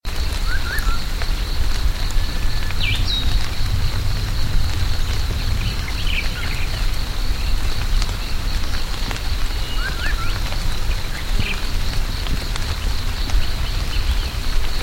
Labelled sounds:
Streak-breasted Scimitar Babbler (Pomatorhinus ruficollis)
- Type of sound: song
- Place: Hunan province, Bai Yun Zhen, China
- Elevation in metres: 150
- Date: 2010-06-24